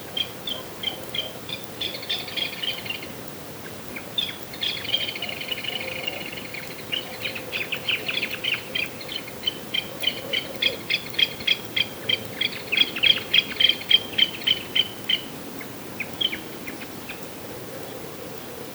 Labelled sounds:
Russet-crowned Crake (Rufirallus viridis)
- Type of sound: call
- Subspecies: viridis
- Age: adult
- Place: Rio João Mendes, Niterói, Rio de Janeiro, Brazil
- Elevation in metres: 0
- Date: 2021-09-23 08:50